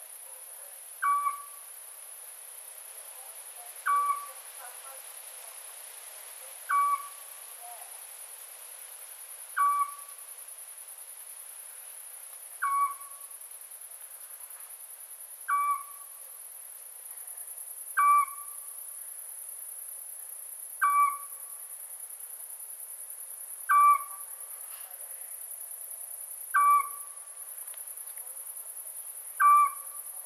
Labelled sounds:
Eurasian Scops Owl (Otus scops)
- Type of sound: song